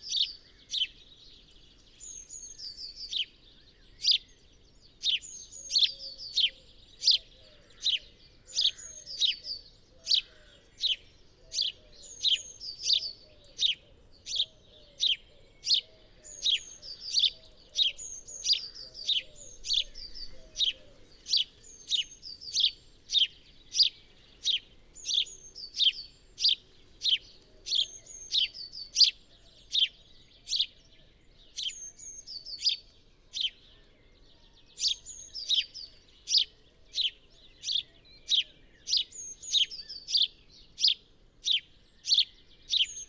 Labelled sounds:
House Sparrow (Passer domesticus)
- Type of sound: call